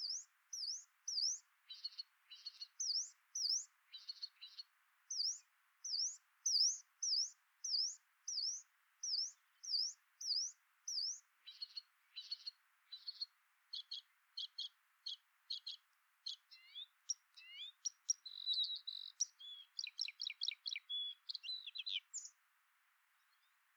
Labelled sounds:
Bluethroat (Luscinia svecica)
- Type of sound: song